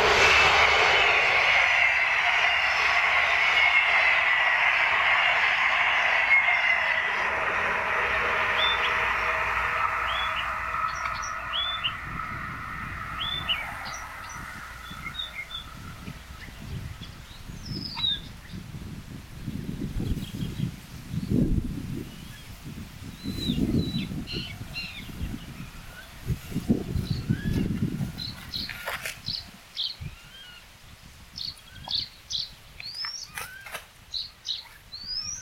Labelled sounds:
Blyth's Reed Warbler (Acrocephalus dumetorum)